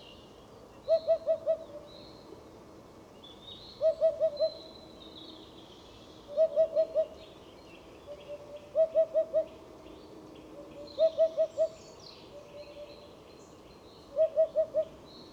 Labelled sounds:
Eurasian Hoopoe (Upupa epops)
- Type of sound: song